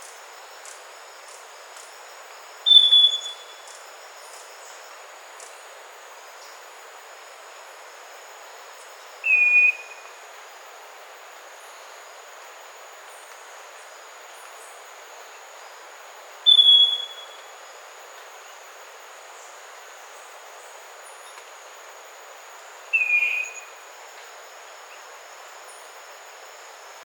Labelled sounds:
Southern Nightingale-Wren (Microcerculus marginatus)
- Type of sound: song